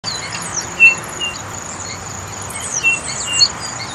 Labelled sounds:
Striped Cuckoo (Tapera naevia)
- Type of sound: song
- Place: Setor Samambaia, mata seca, perto da UFG-Agronomia, Goiânia-Goiás, Brazil
- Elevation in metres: 750
- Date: 2018-12-14 16:34